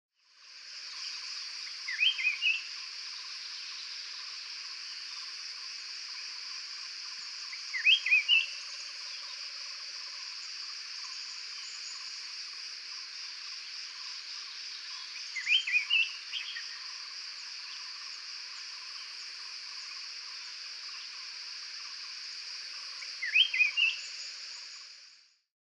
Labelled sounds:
Black-crested Bulbul (Rubigula flaviventris)
- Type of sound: song
- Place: Base of new road to Fraser's Hill. The Gap, Pahang, Malaysia
- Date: 2014-05-28 09:00